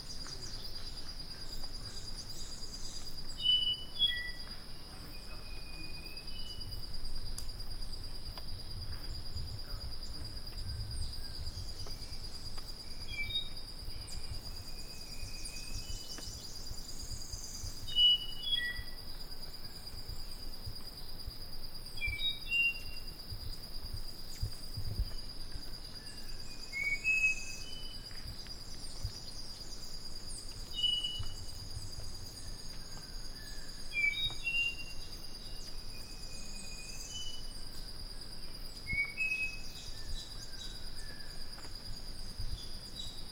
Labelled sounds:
Slaty-backed Nightingale-Thrush (Catharus fuscater)
- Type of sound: song